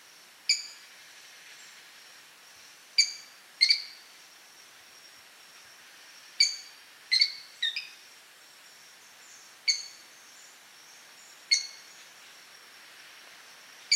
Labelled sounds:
White-bellied Tody-Tyrant (Hemitriccus griseipectus)